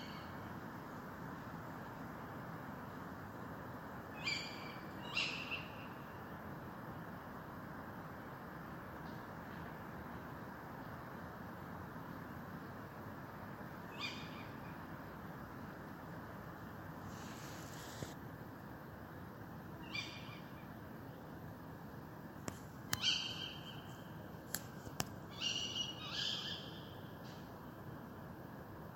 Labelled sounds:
Tawny Owl (Strix aluco)
- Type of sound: call